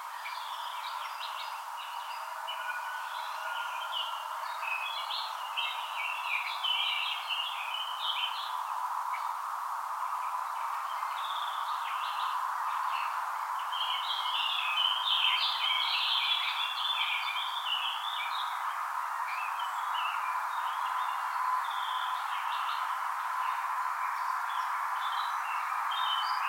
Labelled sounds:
Eurasian Blackcap (Sylvia atricapilla)
- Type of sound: song